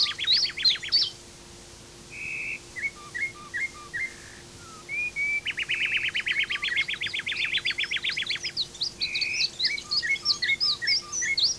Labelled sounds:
Peruvian Wren (Cinnycerthia peruana)
- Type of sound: song and calls of group